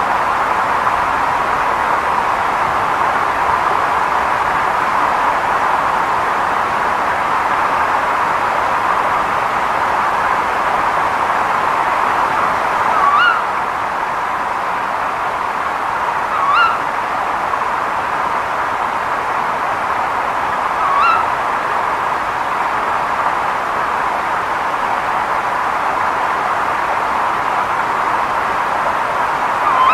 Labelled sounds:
Tawny Owl (Strix aluco)